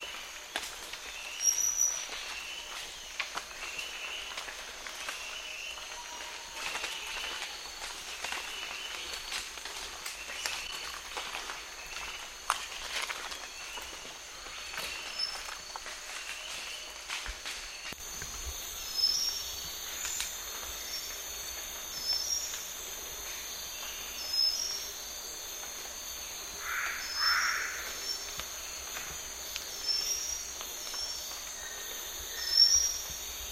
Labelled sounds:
Chestnut-naped Forktail (Enicurus ruficapillus)
- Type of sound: call, song
- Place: Taman Negara, Pahang, Malaysia
- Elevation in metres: 100
- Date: 2013-09-10 10:30
- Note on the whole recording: A pair of birds moving along the trail in front of me